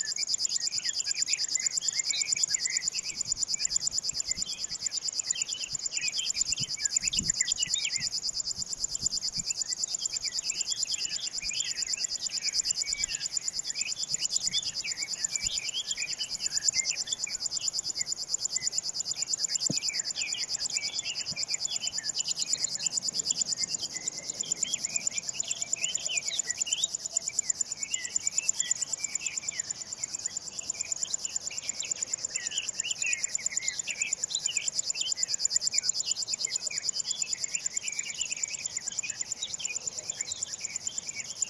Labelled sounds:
River Warbler (Locustella fluviatilis)
- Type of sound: song